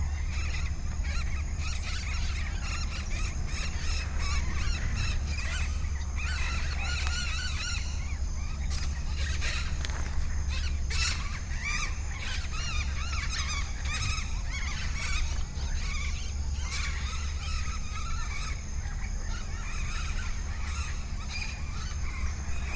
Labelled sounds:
Red-bellied Macaw (Orthopsittaca manilatus)
- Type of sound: flight call
- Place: Campos de Bragança, Para, Brazil
- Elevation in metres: 10
- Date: 2013-05-04 06:30
- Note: farmland with mauritia palmgroves